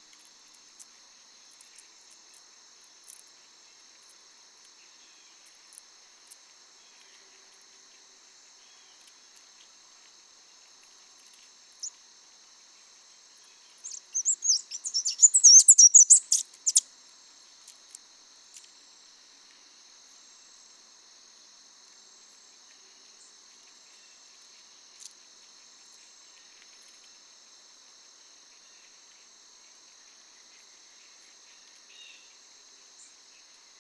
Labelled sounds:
Black-and-white Warbler (Mniotilta varia)